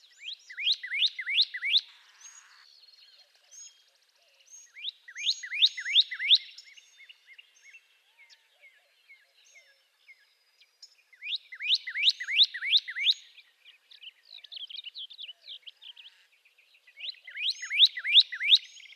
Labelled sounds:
Pyrrhuloxia (Cardinalis sinuatus)
- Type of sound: song